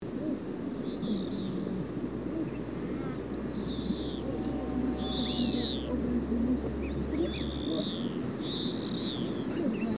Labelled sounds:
Forbes-Watson's Swift (Apus berliozi)
- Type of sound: call
- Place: Dhofar Governorate, Oman
- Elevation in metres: 200
- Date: 2018-11-17 18:15